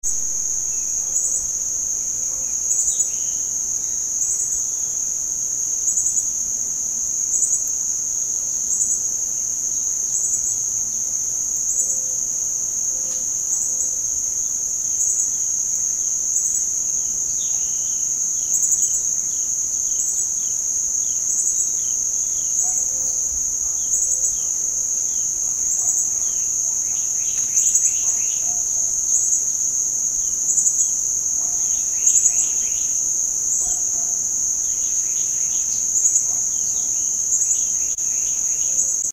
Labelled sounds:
Northern Cardinal (Cardinalis cardinalis)
- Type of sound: call
- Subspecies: cardinalis
- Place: Knoxville, Tennessee, United States
- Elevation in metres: 100
- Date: 2010-08-04
- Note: high pitched contact calls very quiet I was only a couple of meters away